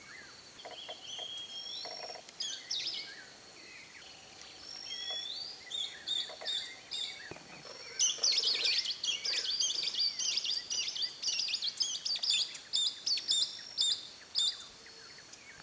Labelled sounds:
Rusty-margined Flycatcher (Myiozetetes cayanensis)
- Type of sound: song
- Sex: male
- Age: adult
- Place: Foz do rio Sucupira, Porto Franco, Maranhão, Brazil
- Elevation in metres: 140
- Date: 2022-12-06 6:41
- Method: in the hand